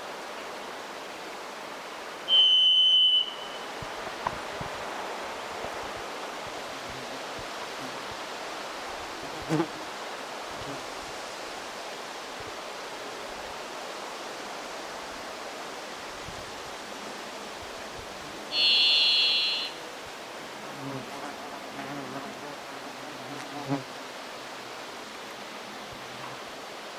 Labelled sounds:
Varied Thrush (Ixoreus naevius)
- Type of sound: song